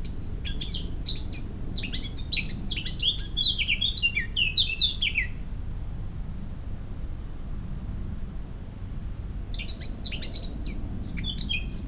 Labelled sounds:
Eurasian Blackcap (Sylvia atricapilla)
- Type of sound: song